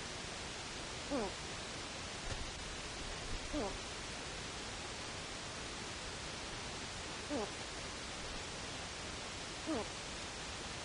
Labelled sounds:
Spruce Grouse (Canachites canadensis)